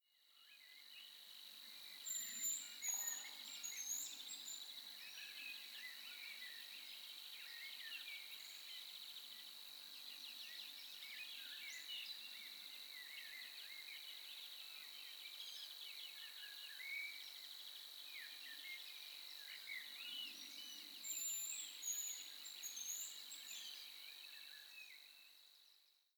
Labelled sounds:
Hazel Grouse (Tetrastes bonasia)
- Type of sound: song
- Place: Gmina Dubeninki (near Czarnowo Średnie), gołdapski, Warmińsko-Mazurskie, Poland
- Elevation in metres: 190
- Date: 2020-05-08 20:00